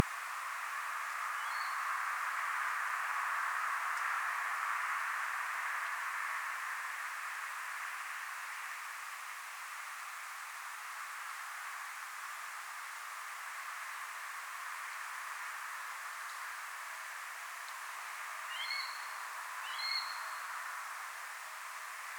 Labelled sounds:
Little Grebe (Tachybaptus ruficollis)
- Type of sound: flight call
- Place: Maarn, Utrechtse Heuvelrug, Utrecht, Netherlands
- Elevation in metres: 10
- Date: 2019-06-07 00:00